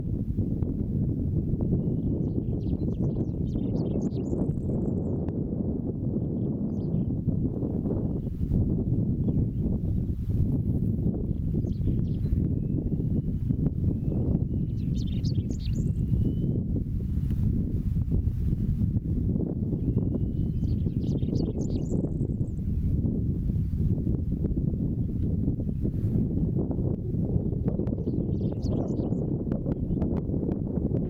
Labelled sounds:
Lark-like Bunting (Emberiza impetuani)
- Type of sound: call
- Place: Katkop farm, Cradockt, Eastern Cape, South Africa
- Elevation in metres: 1000
- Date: 2018-02-13 17:00